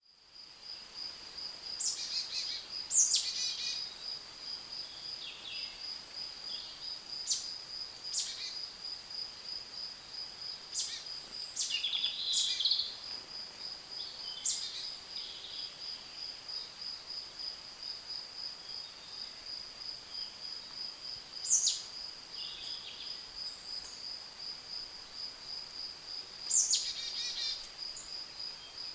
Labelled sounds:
Marsh Tit (Poecile palustris)
- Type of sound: call
- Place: San Giacomo, TE, Italy
- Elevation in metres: 1100
- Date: 2016-06-13 12:30